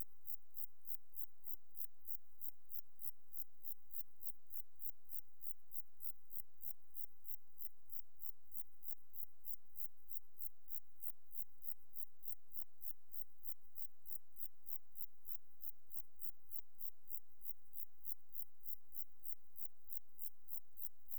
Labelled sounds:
Basque Bush-cricket (Zeuneriana abbreviata)
- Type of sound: calling song